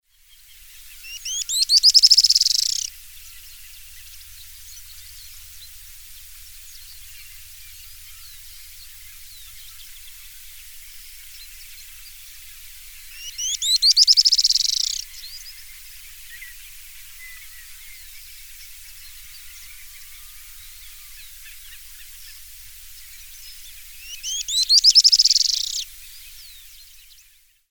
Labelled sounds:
Hudson's Canastero (Asthenes hudsoni)
- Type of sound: song
- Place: Tapalque, Buenos Aires, Argentina
- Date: 2004-08-13